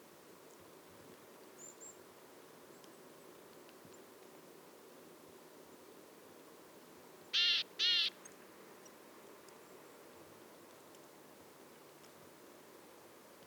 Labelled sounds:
Willow Tit (Poecile montanus)
- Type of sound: call